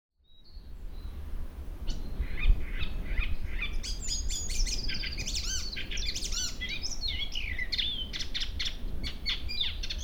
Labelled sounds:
Icterine Warbler (Hippolais icterina)
- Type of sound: song
- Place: Puhtu mõisa suvemaja (near Virtsu), Hanila Parish, Lääne maakond, Estonia
- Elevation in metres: 10
- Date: 2017-05-14 08:30
- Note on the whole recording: Singing lengthily and frequently on probably its first morning after arrival. It seemed to be the first occupied territory on the peninsula, in the following days the entire forest would be filled with icterine warblers. Habitat: open deciduous forest (mainly Quercus-Ulmus) with Corylus undergrowth in which the bird was singing. Editing: some wind-caused popping sounds were replaced in the low frequencies and a brief fade-in and out was added, no further modifications